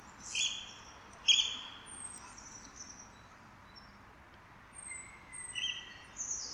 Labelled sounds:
Eurasian Oystercatcher (Haematopus ostralegus)
- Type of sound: call
- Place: Genneper Parken, Eindhoven, Noord-Brabant, Netherlands
- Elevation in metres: 20
- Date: 2024-02-27 11:03